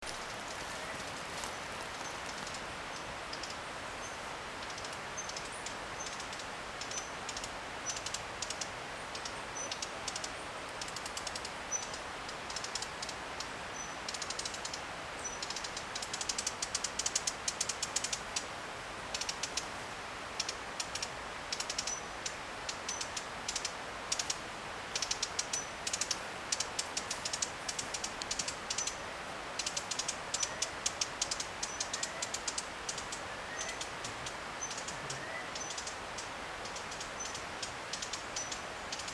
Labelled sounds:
Grey-breasted Wood Wren (Henicorhina leucophrys)
- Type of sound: call
- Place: Mundonuevo, La Calera, Cundinamarca, Colombia
- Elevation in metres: 2400
- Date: 2015-12-28 09:00